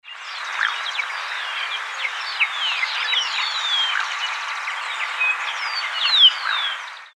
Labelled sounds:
Croaking Ground Dove (Columbina cruziana)
- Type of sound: song
- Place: Valle del rio Lluta, I Region, Chile
- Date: 2005-11-22